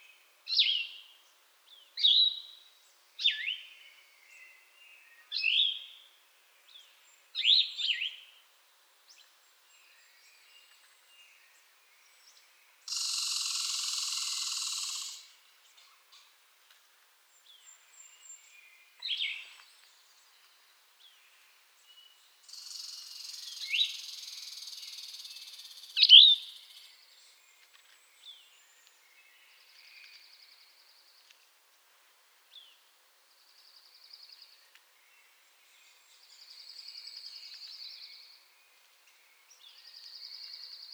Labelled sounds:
Cassin's Vireo (Vireo cassinii)
- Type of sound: song